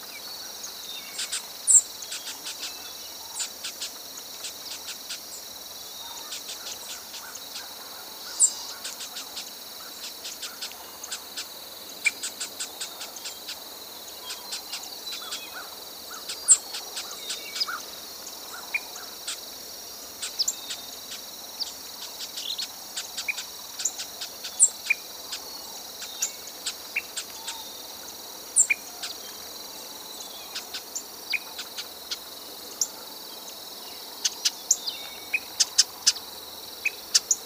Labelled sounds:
Ash-throated Flycatcher (Myiarchus cinerascens)
- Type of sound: call